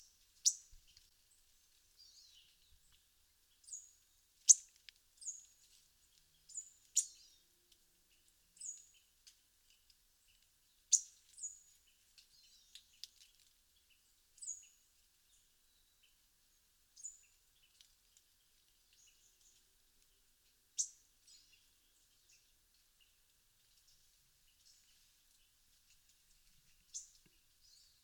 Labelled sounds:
Colima Warbler (Leiothlypis crissalis)
- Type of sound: call
- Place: Parque las maravillas, Ciudad de México, Mexico
- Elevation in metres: 3000
- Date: 2020-09-12 10:00
- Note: wildtronics mono amplified Tascam Dr05 Audacity normalized -10db aufilter for low noise remotion